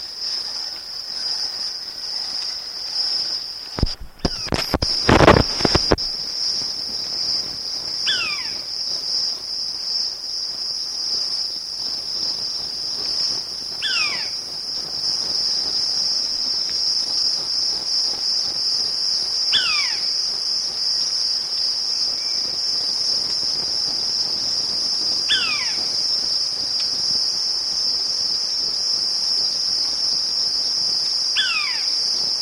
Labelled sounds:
Bar-bellied Pitta (Hydrornis elliotii)
- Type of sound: call